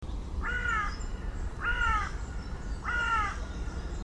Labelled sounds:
Carrion Crow (Corvus corone)
- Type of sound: call
- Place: Margem do Rio Minho, Vila Nova de Cerveira, Viana do Castelo, Portugal
- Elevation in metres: 20
- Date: 2018-06-23 06:32